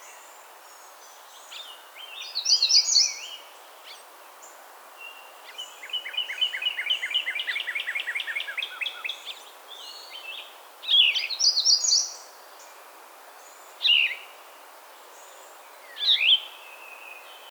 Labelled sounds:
Yellow-throated Vireo (Vireo flavifrons)